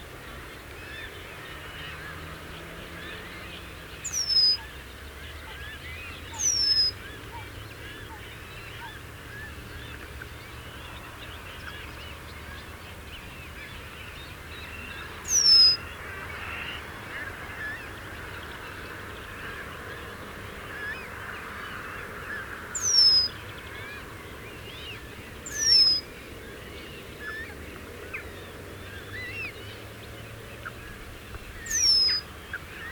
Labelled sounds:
Eurasian Penduline Tit (Remiz pendulinus)
- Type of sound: song